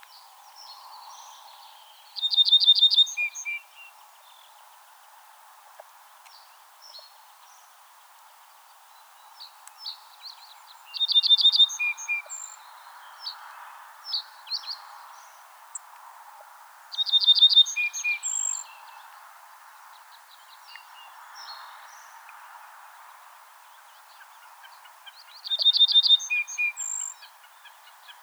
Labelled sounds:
Little Bunting (Emberiza pusilla)
- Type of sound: song